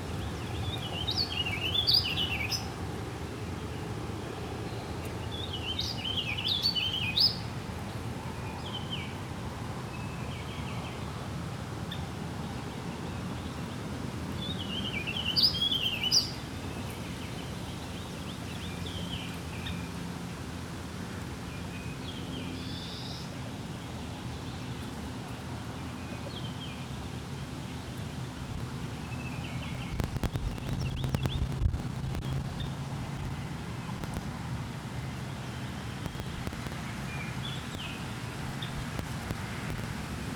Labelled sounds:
Warbling Vireo (Vireo gilvus)